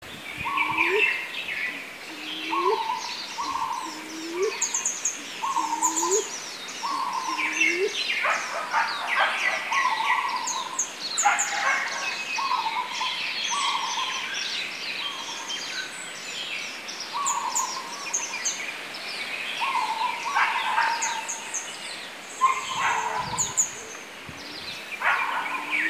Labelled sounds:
Malagasy Turtle Dove (Nesoenas picturatus)
- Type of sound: song
- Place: Curepipe, Plaines Wilhems, Mauritius
- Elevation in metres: 600
- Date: 2014-11-18 10:00